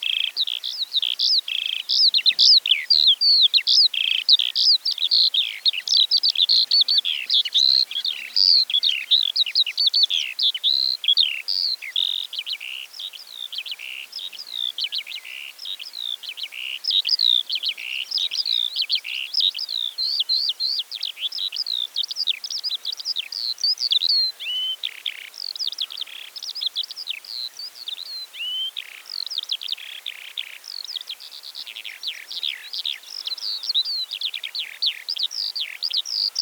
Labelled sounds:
Eurasian Skylark (Alauda arvensis)
- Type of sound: song